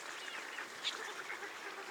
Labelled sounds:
Ruff (Calidris pugnax)
- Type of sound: flight call
- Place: Zavkhan, Uvs, Mongolia
- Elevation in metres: 1100
- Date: 2022-09-05 18:30